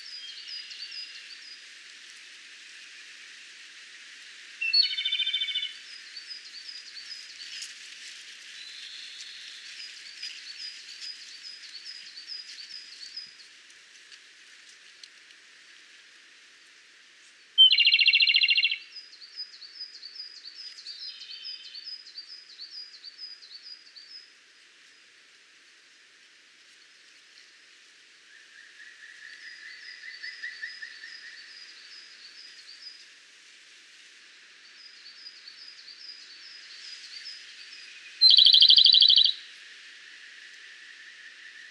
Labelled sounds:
Japanese Robin (Larvivora akahige)
- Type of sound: song